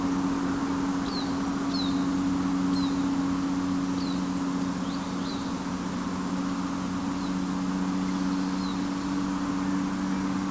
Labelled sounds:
Eurasian Siskin (Spinus spinus)
- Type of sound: call
- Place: Presly, Cher, Centre-Val de Loire, France
- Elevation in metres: 200
- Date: 2020-11-28 08:00
- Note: If someone has an idea